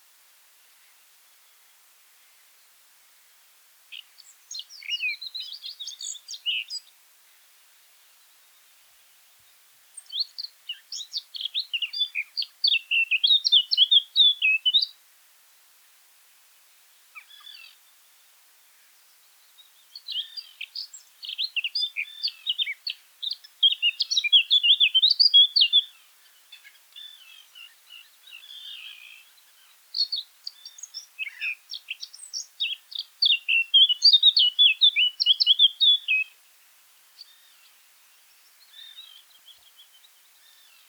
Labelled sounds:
Eurasian Blackcap (Sylvia atricapilla)
- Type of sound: song